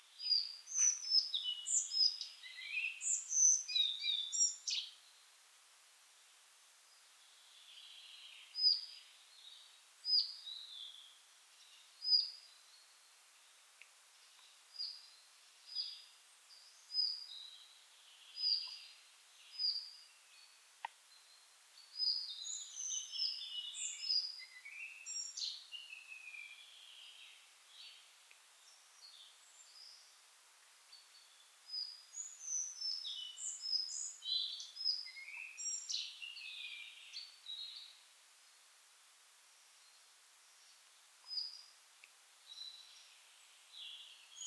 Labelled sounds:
Collared Flycatcher (Ficedula albicollis)
- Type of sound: call, song
- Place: Bieszczadzki NP, Powiat bieszczadzki, Podkarpackie, Poland
- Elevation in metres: 700
- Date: 2020-05-16 10:50